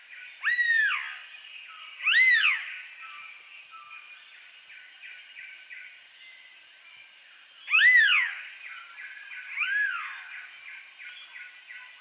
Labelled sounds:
Banded Broadbill (Eurylaimus javanicus)